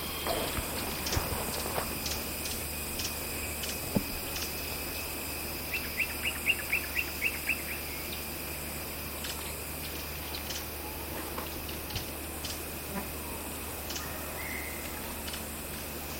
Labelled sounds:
Emperor Fairywren (Malurus cyanocephalus)
- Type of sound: song